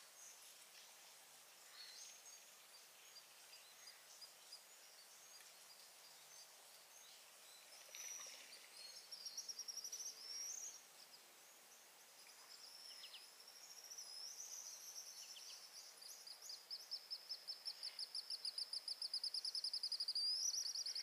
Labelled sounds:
Pigeon Guillemot (Cepphus columba)